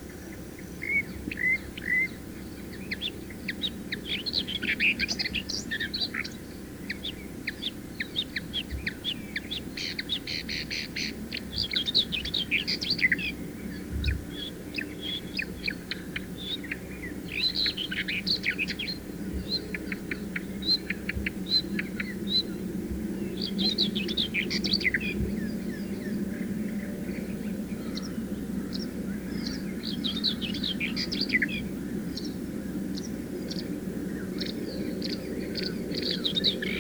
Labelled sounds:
Marsh Warbler (Acrocephalus palustris)
- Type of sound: song